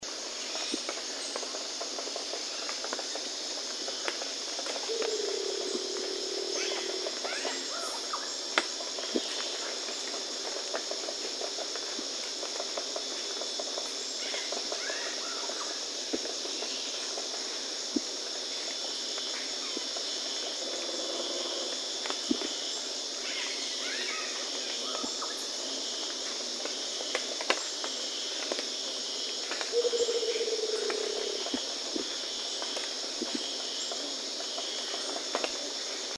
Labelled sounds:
Brown-chested Barbet (Capito brunneipectus)
- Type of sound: song
- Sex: female, male
- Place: Itaituba, Para, Brazil
- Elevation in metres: 70
- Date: 2012-09-28 08:00